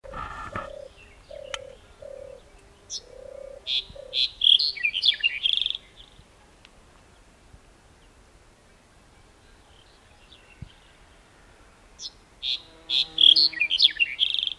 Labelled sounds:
Black-headed Bunting (Emberiza melanocephala)
- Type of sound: song
- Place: Brac, Postira env., Croatia
- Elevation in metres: 110
- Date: 2019-06-16 19:16
- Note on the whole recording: Common in olive groves